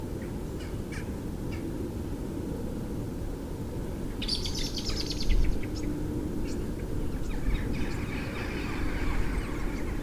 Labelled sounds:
Common Blackbird (Turdus merula)
- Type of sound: alarm call
- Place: Roosendaal, Roosendaal, Noord-Brabant, Netherlands
- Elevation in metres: 10
- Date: 2020-10-01 18:45
- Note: De opname is niet aangepast